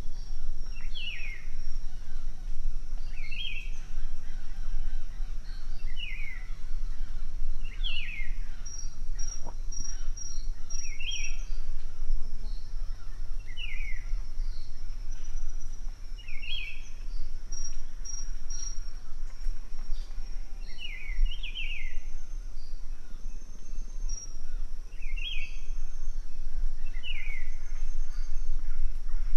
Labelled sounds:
Buff-throated Saltator (Saltator maximus)
- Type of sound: song